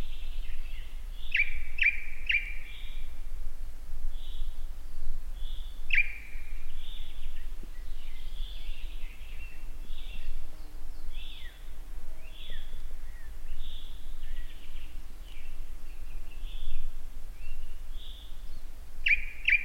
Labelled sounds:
Ring Ouzel (Turdus torquatus)
- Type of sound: song